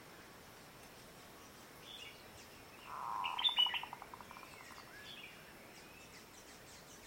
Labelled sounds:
Zebra Dove (Geopelia striata)
- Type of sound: call
- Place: Kuliou'ou trail, Oahu, Hawaii, United States
- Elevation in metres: 200
- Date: 2014-12-07 09:00
- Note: "croak" call